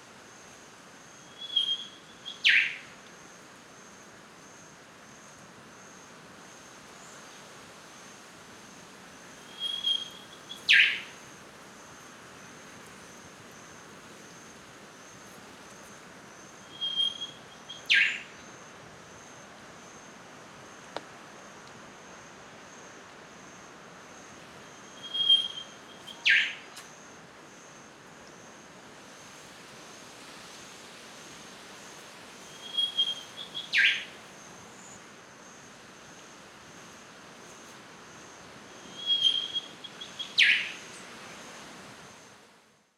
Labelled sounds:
Tongan Whistler (Pachycephala jacquinoti)
- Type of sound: song